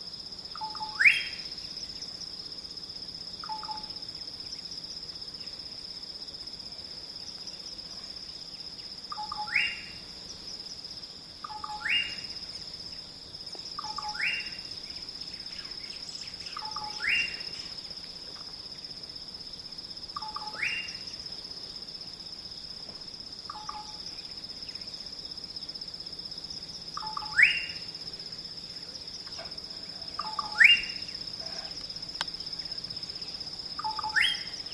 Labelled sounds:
Slate-colored Boubou (Laniarius funebris)